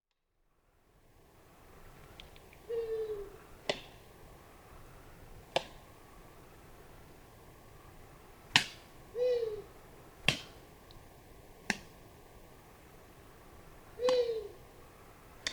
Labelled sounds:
Long-eared Owl (Asio otus)
- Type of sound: call, wing claps
- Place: Sierra de Cazorla Comarca (near Cazorla), Jaén, Andalucía, Spain
- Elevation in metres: 1400
- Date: 2018-04-16 22:00